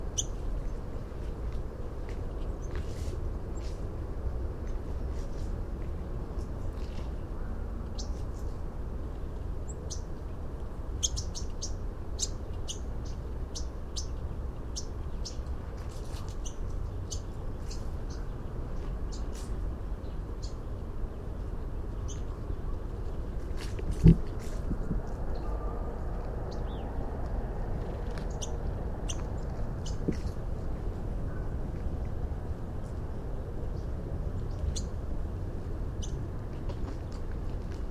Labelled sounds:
Audubon's Warbler (Setophaga auduboni)
- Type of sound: call
- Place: Botanical Garden UNAM, Mexico
- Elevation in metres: 2300
- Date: 2015-12-17 13:30
- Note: we heard normal and atypic call in the recording. Bird well seen with typical pale yellow square throat